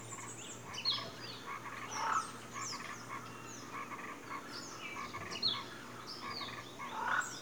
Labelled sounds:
Rufous-vented Chachalaca (Ortalis ruficauda)
- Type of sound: song
- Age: adult
- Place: El Retiro; Sanare, Muncipio Autónomo Silva, Falcón, Venezuela
- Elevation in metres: 40
- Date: 2023-04-24 07:00